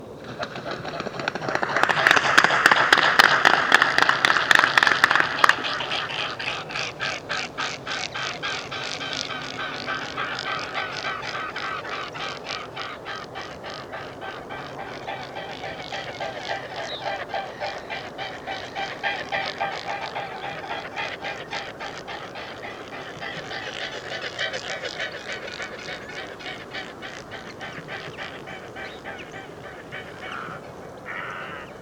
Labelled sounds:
Mute Swan (Cygnus olor)
- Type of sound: flight call
- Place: Arrondissement d'Abbeville (near Fort-Mahon-Plage), Somme, Hauts-de-France, France
- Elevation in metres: 10
- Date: 2023-02-04 14:00